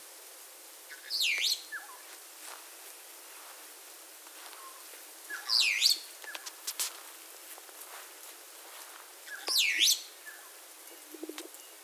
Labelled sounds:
Rüppell's Starling (Lamprotornis purpuroptera)
- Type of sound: song
- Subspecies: purpuroptera
- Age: adult
- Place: Elsa's Kopje, Meru National Park, Meru County, Kenya
- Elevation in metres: 700
- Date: 2024-03-05 16:14
- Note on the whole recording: Bird singing in tree on kopje. Recording amplified, wind sound below 300 kHz removed, and high pass filter applied using Audacity